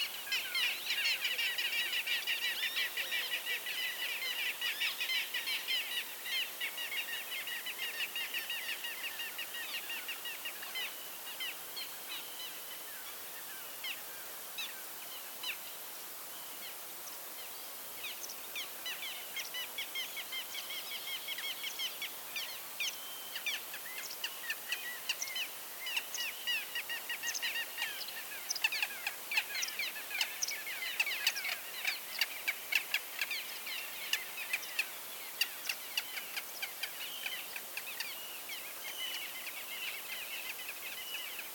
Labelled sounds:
Little Gull (Hydrocoloeus minutus)